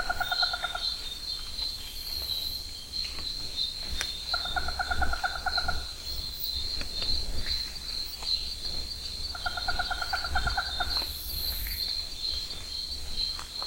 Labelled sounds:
Flores Scops Owl (Otus alfredi)
- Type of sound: song